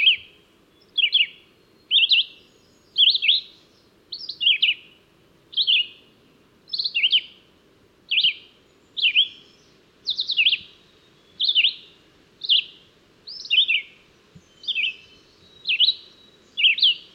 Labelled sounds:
Red-eyed Vireo (Vireo olivaceus)
- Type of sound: song